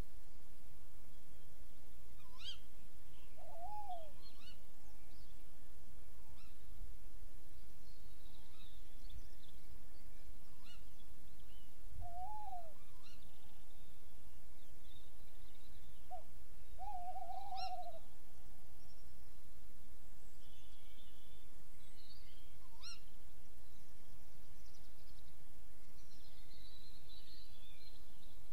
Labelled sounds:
Tawny Owl (Strix aluco)
- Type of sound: call